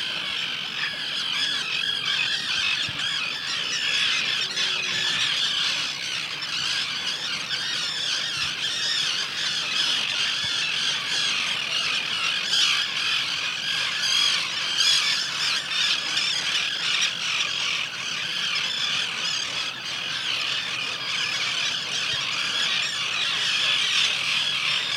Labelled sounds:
Common Tern (Sterna hirundo)